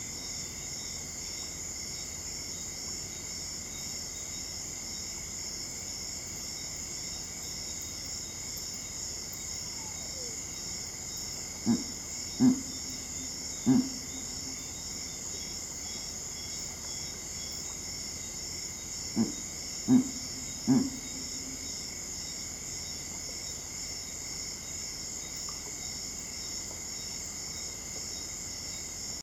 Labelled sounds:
Verreaux's Eagle-Owl (Bubo lacteus)
- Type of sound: call